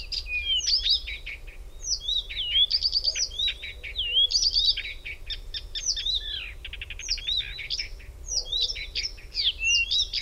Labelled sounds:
Blyth's Reed Warbler (Acrocephalus dumetorum)